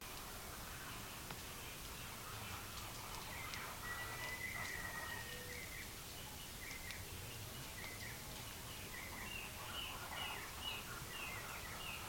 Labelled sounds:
Little Tinamou (Crypturellus soui)
- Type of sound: song
- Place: Hacienda Tintiná, Cuenca río Tapias, Guadual y borde de cañada, Los Bohíos, Neira, Caldas, Colombia
- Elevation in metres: 830
- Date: 2002-04-02